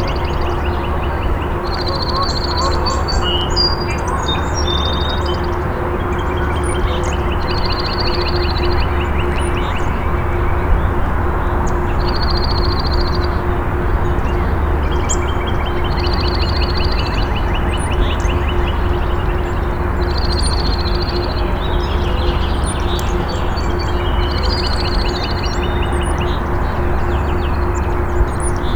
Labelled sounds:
Dark-eyed Junco (Junco hyemalis)
- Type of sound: song